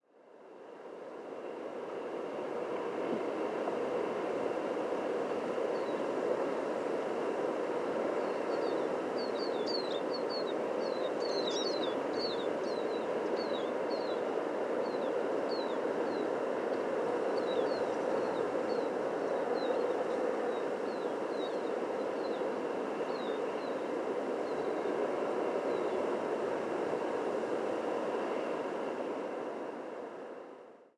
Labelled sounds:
Eurasian Siskin (Spinus spinus)
- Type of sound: call, flight call
- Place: Landsort, Nynäshamn Municipality, Stockholms län, Sweden
- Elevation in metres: 10
- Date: 2023-10-15 11:00